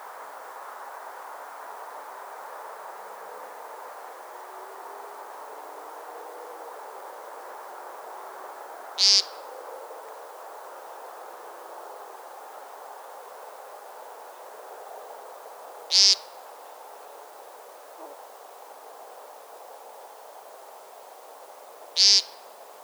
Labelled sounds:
American Woodcock (Scolopax minor)
- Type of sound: call